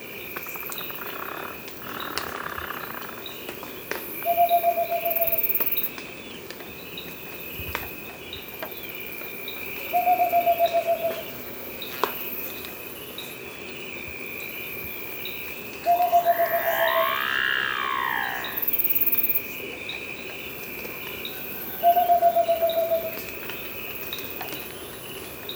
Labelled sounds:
Wattled Guan (Aburria aburri)
- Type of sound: song
- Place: ECOAN Lodge, Abra Patricia, Peru
- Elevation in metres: 2300
- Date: 2022-11-15 06:30